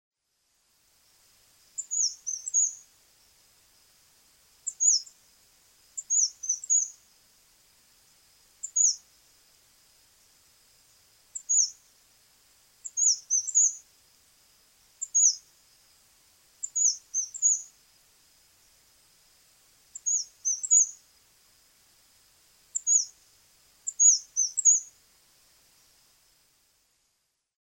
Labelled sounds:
Chestnut-vented Conebill (Conirostrum speciosum)
- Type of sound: song
- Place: Serrania de Acambuco (Finca Falcon), Tartagal, Salta, Argentina